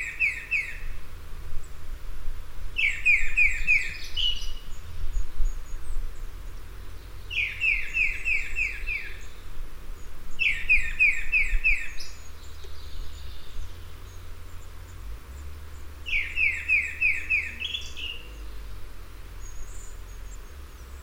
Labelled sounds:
Mistle Thrush (Turdus viscivorus)
- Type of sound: song